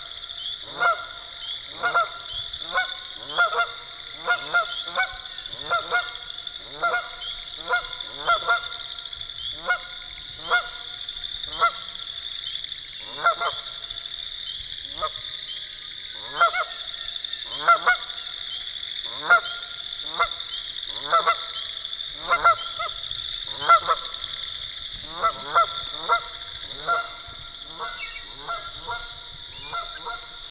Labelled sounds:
Canada Goose (Branta canadensis)
- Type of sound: call